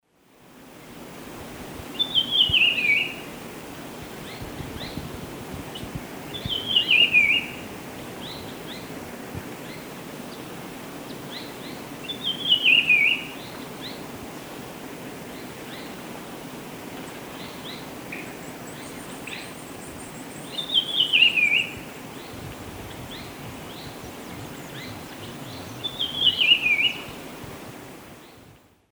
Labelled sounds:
Black-billed Peppershrike (Cyclarhis nigrirostris)
- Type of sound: song
- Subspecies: nigrirostris
- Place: Napo: 'Cabañas San Isidro', 1-2 km SW Cosanga, Ecuador
- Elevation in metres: 2050